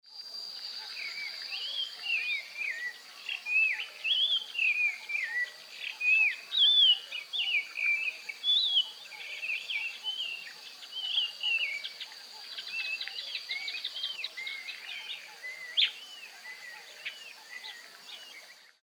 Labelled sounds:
Black-crowned Tchagra (Tchagra senegalus)
- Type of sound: song
- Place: Bugungu Airstrip, Murchinson Falls National Park, Uganda
- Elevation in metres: 750
- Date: 2015-03-12 08:32